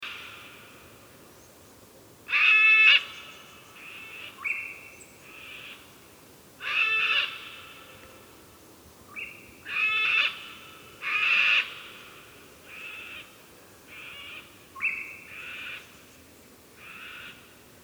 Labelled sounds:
Sulphur-crested Cockatoo (Cacatua galerita)
- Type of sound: call, flight call
- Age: adult
- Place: North Motton, Central Coast Council, Tasmania, Australia
- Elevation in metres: 120
- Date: 2020-06-07 10:00